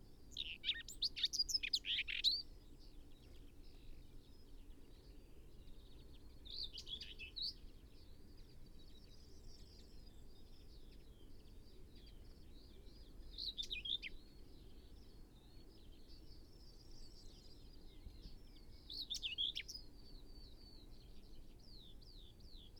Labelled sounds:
Common Whitethroat (Curruca communis)
- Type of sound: song